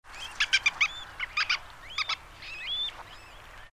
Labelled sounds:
Bar-tailed Godwit (Limosa lapponica)
- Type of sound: flight call
- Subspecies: lapponica
- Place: Gmina Stegna, Nowy Dwór Gdański County, Pomeranian Voivodeship, Poland
- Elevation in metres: 0
- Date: 2015-09-19 10:00